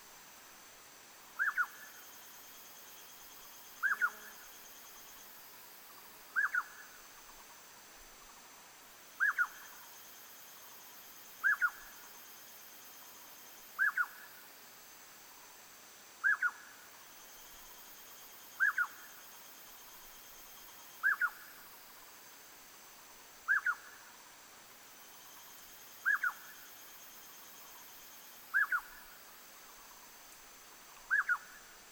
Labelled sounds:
Black-necklaced Scimitar Babbler (Erythrogenys erythrocnemis)
- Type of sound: song